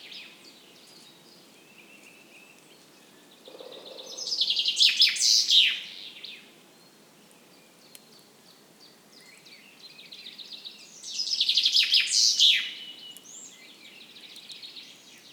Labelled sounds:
Common Chaffinch (Fringilla coelebs)
- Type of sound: song